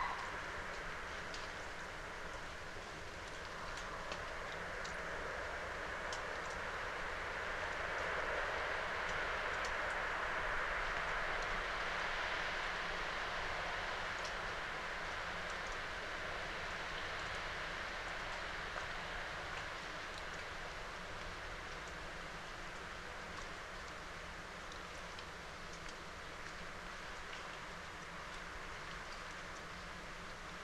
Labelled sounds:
Tawny Owl (Strix aluco)